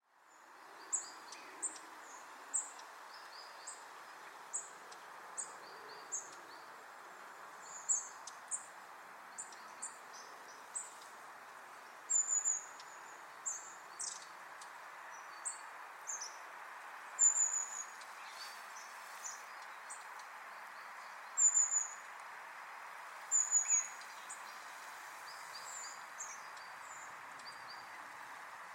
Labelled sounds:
Long-tailed Tit (Aegithalos caudatus)
- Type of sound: flight call
- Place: Genneper Parken, Eindhoven, Noord-Brabant, Netherlands
- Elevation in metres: 20
- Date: 2023-01-18 11:20